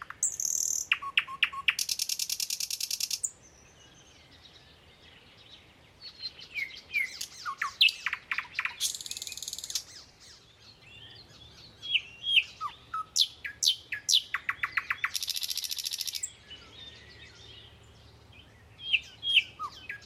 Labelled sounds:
Thrush Nightingale (Luscinia luscinia)
- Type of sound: song